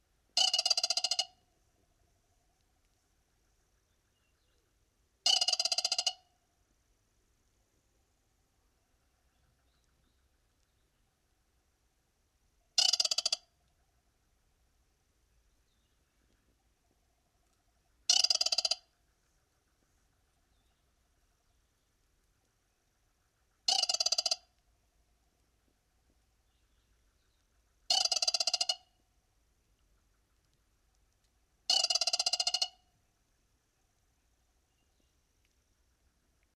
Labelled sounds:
Band-bellied Crake (Zapornia paykullii)
- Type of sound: song